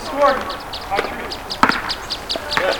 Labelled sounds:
Red Crossbill (Loxia curvirostra)
- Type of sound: call
- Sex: female
- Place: Pearblossom Park, Los Angeles County, California, United States
- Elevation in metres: 950
- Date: 2012-11-04 09:26
- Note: Type 3 red crossbills. The birds started to vocalize from the top of a yellow pine (where they had been feeding on the cones) just before they flew off. The sounds of some people playing basketball are also audible